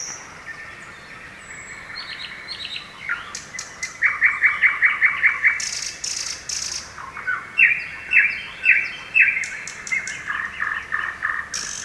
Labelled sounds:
Thrush Nightingale (Luscinia luscinia)
- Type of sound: song